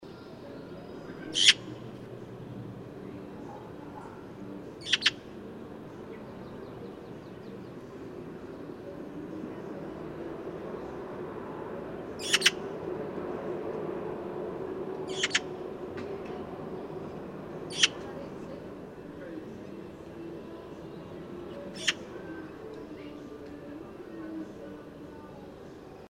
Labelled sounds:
Eurasian Magpie (Pica pica)
- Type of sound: call
- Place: Esparreguera, Baix Llobregat, Catalunya, Spain
- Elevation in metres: 240
- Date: 2020-03-22 18:00
- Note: Perched on a TV antenna